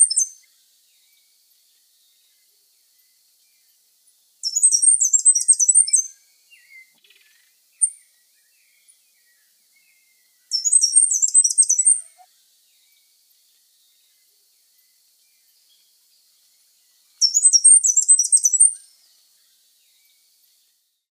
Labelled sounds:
Orange-billed Sparrow (Arremon aurantiirostris)
- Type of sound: song